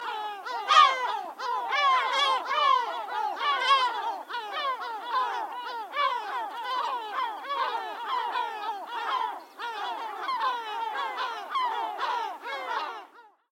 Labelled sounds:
Yellow-legged Gull (Larus michahellis)
- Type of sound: flight call
- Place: Chablais de Cudrefin, VD, Switzerland
- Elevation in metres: 420
- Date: 2017-07-06 10:30